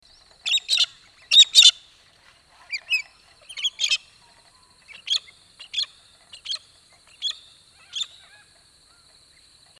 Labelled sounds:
Galah (Eolophus roseicapilla)
- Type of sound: call
- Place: Pecheys Lagoon, Lower Tenthill, Queensland, Queensland, Australia
- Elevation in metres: 130
- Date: 2016-01-05 11:10
- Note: calls from a pair of birds flying through a narrow but tall riparian corridor around a small lake